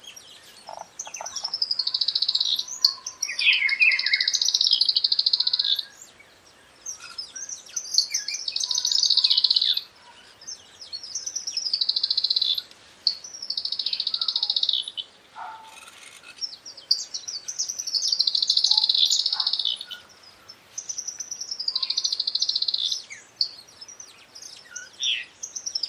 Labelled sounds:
Fork-tailed Flycatcher (Tyrannus savana)
- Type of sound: song
- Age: adult
- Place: Reserva do Setor Sítio de Recreio Caraíbas-Goiânia, Goiás, Brazil
- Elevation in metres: 750
- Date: 2019-12-02 10:01